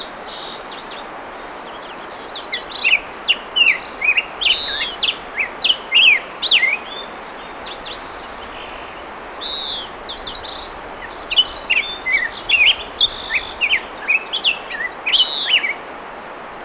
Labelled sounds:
Black-headed Grosbeak (Pheucticus melanocephalus)
- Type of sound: song
- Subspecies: melanocephalus
- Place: Changing Canyon Trail, Elko County, Nevada, United States
- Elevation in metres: 2500
- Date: 2016-06-29 07:00